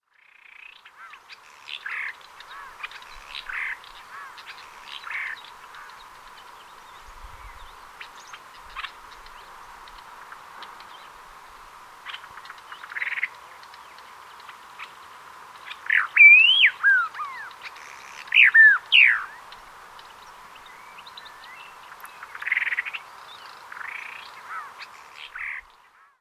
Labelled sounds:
Black-crowned Tchagra (Tchagra senegalus)
- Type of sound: song
- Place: Oued Massa, Morocco
- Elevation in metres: 20
- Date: 2013-03-12 9:46